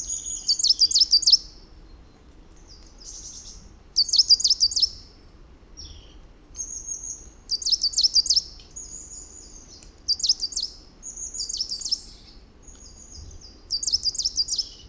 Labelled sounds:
Coal Tit (Periparus ater)
- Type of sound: song